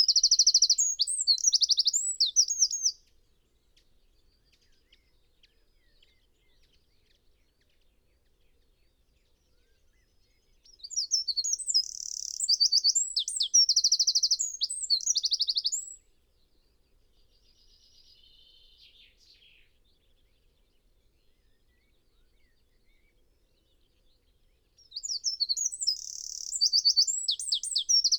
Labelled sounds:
Eurasian Wren (Troglodytes troglodytes)
- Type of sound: song